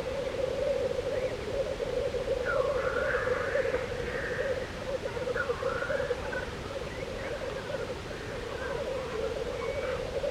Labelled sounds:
Black Grouse (Lyrurus tetrix)
- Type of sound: song